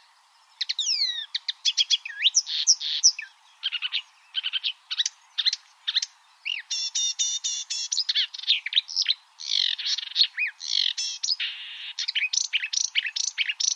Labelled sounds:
Marsh Warbler (Acrocephalus palustris)
- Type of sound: song